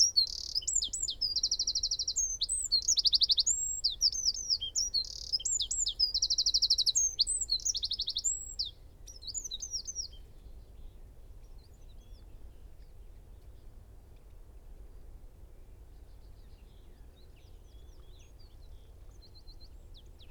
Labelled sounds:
Eurasian Wren (Troglodytes troglodytes)
- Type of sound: song
- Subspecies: troglodytes
- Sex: male
- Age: adult
- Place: Ryedale District (near Helperthorpe), North Yorkshire, England, United Kingdom
- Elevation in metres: 90
- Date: 2021-04-17 07:46